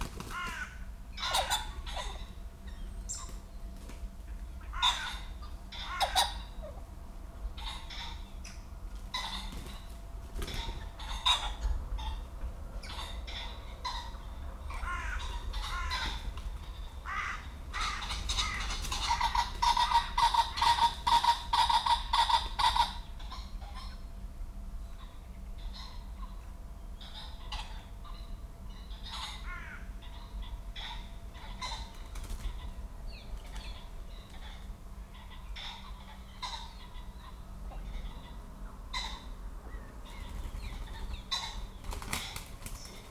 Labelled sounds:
Common Pheasant (Phasianus colchicus)